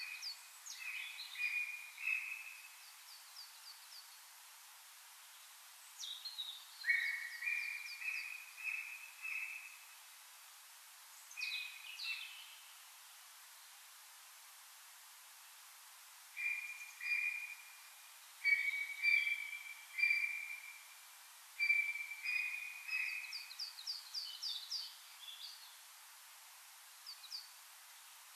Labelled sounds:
Lesser Spotted Eagle (Clanga pomarina)
- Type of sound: call